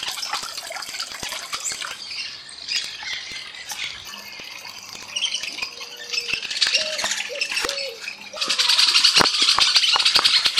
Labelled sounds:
Streaked Flycatcher (Myiodynastes maculatus)